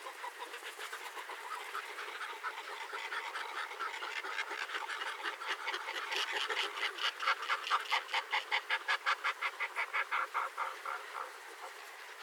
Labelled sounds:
Antarctic Petrel (Thalassoica antarctica)